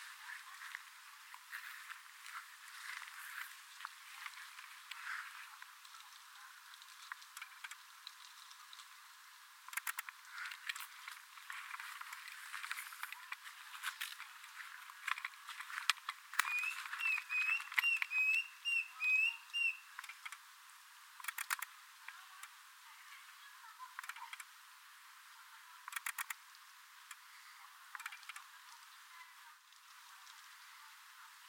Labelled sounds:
Klaas's Cuckoo (Chrysococcyx klaas)
- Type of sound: song